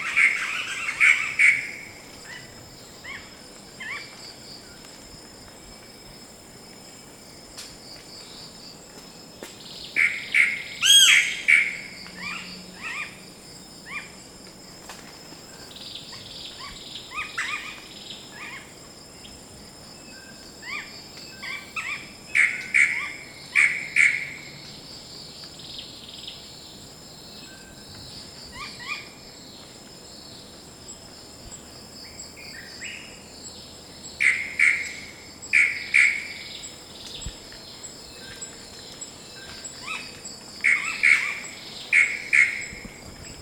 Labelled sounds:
Greater Racket-tailed Drongo (Dicrurus paradiseus)
- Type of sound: call